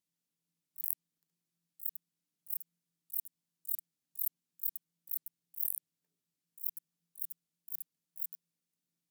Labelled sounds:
Pyrenean Meadow Bush-cricket (Metrioptera buyssoni)
- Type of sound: calling song
- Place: (Haut Garonne); Station de Mourtis above Boutx, 10-VIII-2020 - loc 1, France
- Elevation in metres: 1450
- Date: 2020-08-12 09:39